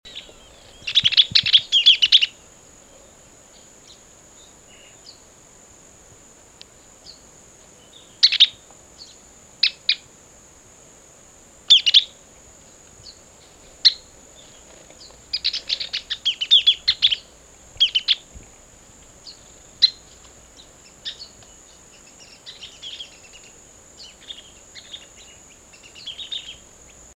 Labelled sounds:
Mouse-colored Tyrannulet (Phaeomyias murina)
- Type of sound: song
- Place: Humedal Caño Cantorhilus - San Jorge/Morelia, Caquetá, Colombia
- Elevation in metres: 240
- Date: 2021-12-12 11:00